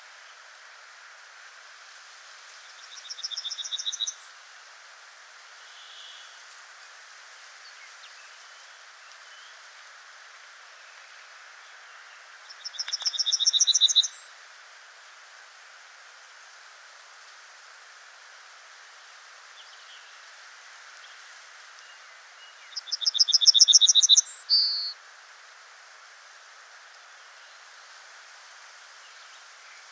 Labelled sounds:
Yellowhammer (Emberiza citrinella)
- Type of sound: song
- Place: Frihetsli, Målselv, Norway
- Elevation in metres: 160
- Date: 2014-06-18 22:30
- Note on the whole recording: H6 Telinga stereo, Agricultural area